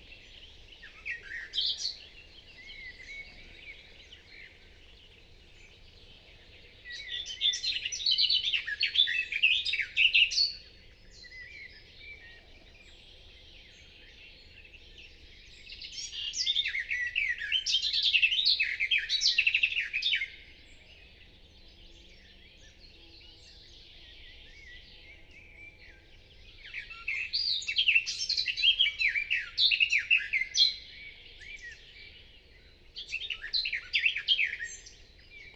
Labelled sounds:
Garden Warbler (Sylvia borin)
- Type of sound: song